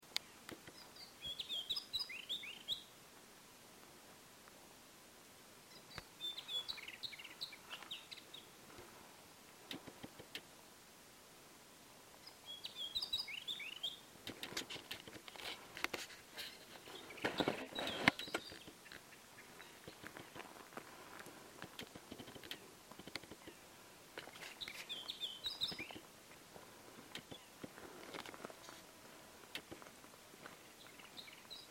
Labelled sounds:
Lesser Whitethroat (Curruca curruca)
- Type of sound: song
- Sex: male
- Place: Sharl Khuls oasis, Erdene, Govi-Altai, Mongolia
- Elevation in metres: 1200
- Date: 2016-06-24 09:30
- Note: possible/probable telegentica subspecies (Lars Svensson, com. pers.)